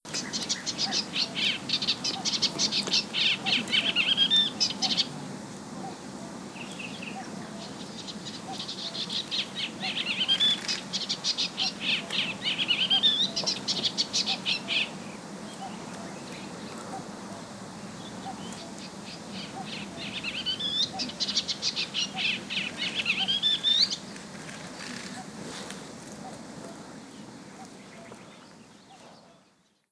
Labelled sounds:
Eastern Olivaceous Warbler (Iduna pallida)
- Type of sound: call, song
- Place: Kogon, Kagan District, Bukhara Province, Uzbekistan
- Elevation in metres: 240
- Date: 2015-05-23 06:30